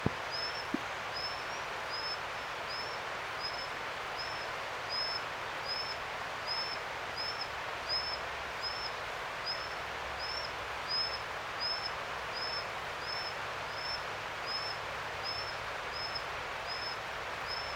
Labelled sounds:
Common Sandpiper (Actitis hypoleucos)
- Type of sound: call, song
- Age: adult
- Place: Arrondissement de Saint-Jean-de-Maurienne (near Val-Cenis), Savoie, Auvergne-Rhône-Alpes, France
- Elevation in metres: 1300
- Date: 2022-07-14 09:00
- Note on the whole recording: 2 birds responding to each other, very talkative